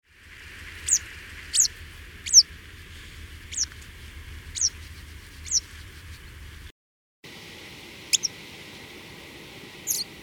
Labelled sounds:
Eastern Yellow Wagtail (Motacilla tschutschensis)
- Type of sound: call, subsong
- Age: juvenile
- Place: Grenen, Skagen, Frederikshavn Municipality, North Denmark Region, Denmark
- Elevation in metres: 0
- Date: 2023-09-28 16:30
- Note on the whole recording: A juvenile foraging between the dunes. First a few calls, then a long (concentrated) series of subsong between snapping flies. Very noisy waves on the beach. Some lowcut below 2 kHz